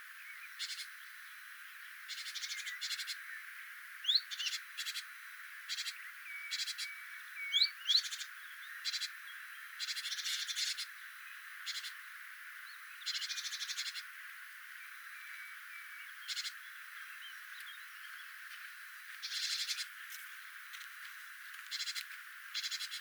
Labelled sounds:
Great Tit (Parus major)
- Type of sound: alarm call